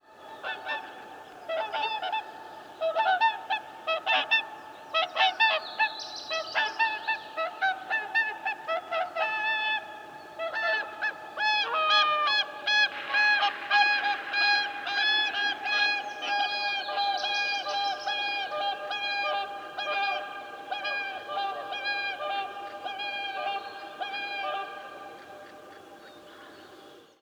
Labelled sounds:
Whooper Swan (Cygnus cygnus)
- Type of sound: song
- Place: Hangasjärvi, Kuusamo, Finland
- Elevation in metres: 260
- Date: 2008-06-05 05:10
- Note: Sounds are coming from the lake behind the trees, the birds are not visible